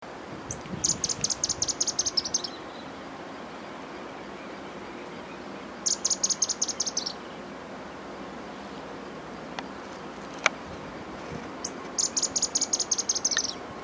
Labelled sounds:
White-bellied Tyrannulet (Serpophaga munda)
- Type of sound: song
- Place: Candiota, Rio Grande do Sul, Brazil
- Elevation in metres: 130
- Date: 2012-07-01 09:00